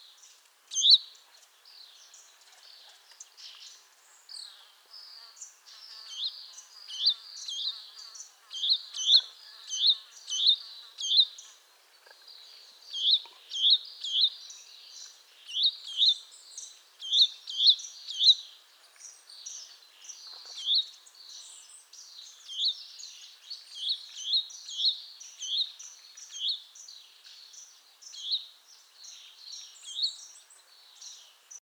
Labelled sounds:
Hutton's Vireo (Vireo huttoni)
- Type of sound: subsong